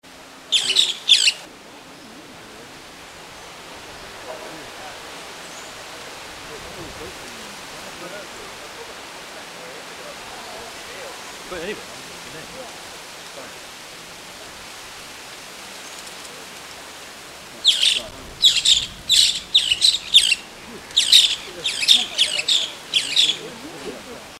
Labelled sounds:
Boat-billed Flycatcher (Megarynchus pitangua)
- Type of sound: call
- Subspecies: mexicanus
- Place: Hotel Bougainvillea, San Jose, Costa Rica
- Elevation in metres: 1500
- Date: 2012-06-28